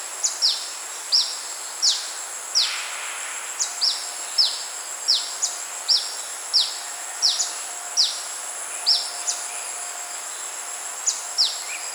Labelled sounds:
Brown-throated Sunbird (Anthreptes malacensis)
- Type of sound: call
- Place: Kent Ridge Park, Singapore
- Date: 2022-06-14 18:41